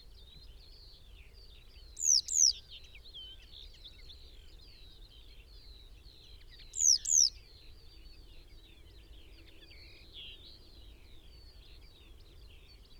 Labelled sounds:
Western Yellow Wagtail (Motacilla flava)